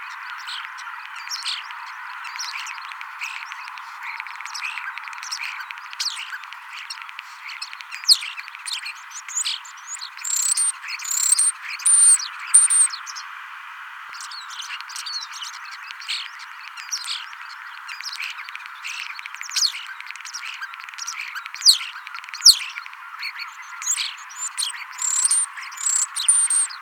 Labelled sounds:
Common Starling (Sturnus vulgaris)
- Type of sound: song